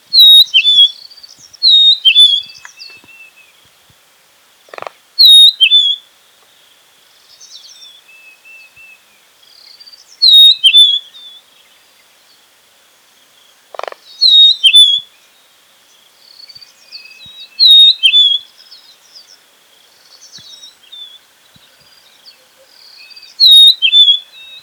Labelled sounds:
Rufous-naped Lark (Mirafra africana)
- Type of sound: song
- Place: Klerksdorp, Southern DC, North West, South Africa
- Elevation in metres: 1400
- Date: 2019-02-24 07:00
- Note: Breeding call from post next to road. Also wing flapping